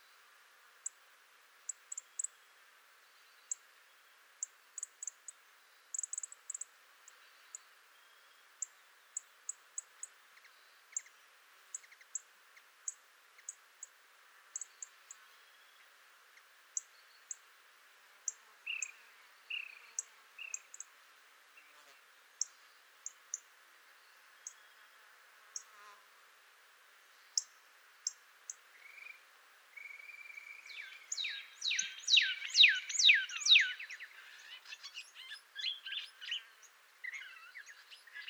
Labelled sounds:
Northern Cardinal (Cardinalis cardinalis)